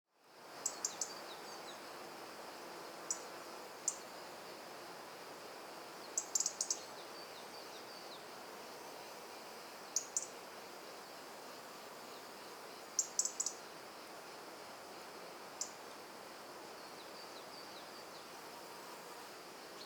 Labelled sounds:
European Robin (Erithacus rubecula)
- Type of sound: call
- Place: Le Bousquet, Aude, Occitanie, France
- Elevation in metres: 1900
- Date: 2022-07-15 12:05